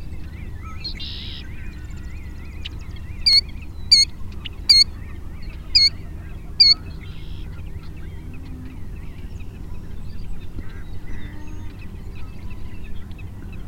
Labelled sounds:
Killdeer (Charadrius vociferus)
- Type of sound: call